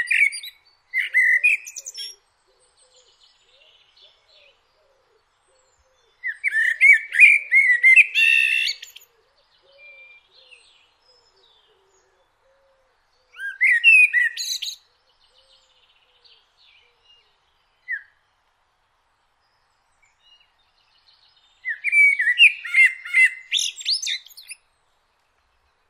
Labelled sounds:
Common Blackbird (Turdus merula)
- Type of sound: song